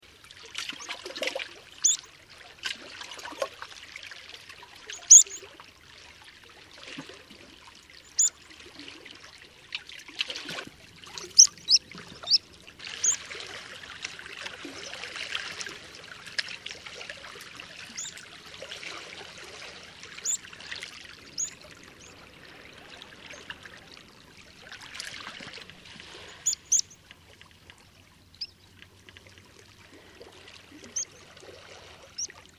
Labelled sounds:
Water Pipit (Anthus spinoletta)
- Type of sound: call
- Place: Enebågsudden, Brevik, Västergötland, Sweden
- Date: 2006-09-24